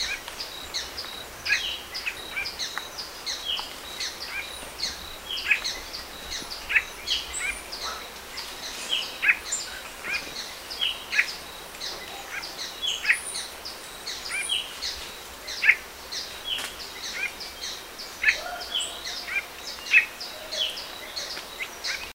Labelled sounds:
Blue-crowned Chlorophonia (Chlorophonia occipitalis)
- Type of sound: song